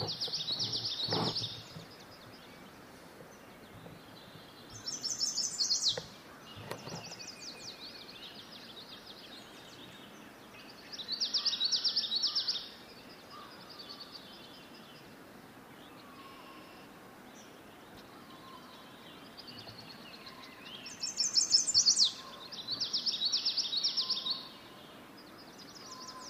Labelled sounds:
Chestnut-sided Warbler (Setophaga pensylvanica)
- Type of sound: song